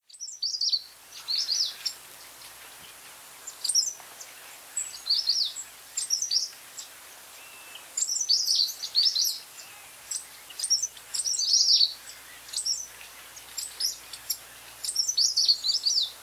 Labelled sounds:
Grey-hooded Warbler (Phylloscopus xanthoschistos)
- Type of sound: call
- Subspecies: xanthoschistos
- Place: Mount Pulchowki, central region, Nepal
- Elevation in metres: 1550
- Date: 1986-12-26 14:00